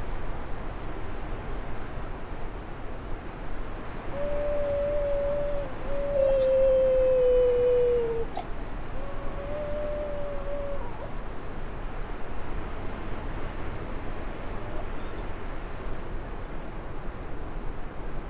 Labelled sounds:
Magenta Petrel (Pterodroma magentae)